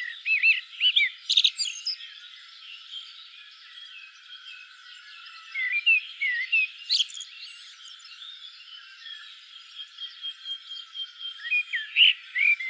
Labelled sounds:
Common Blackbird (Turdus merula)
- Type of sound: song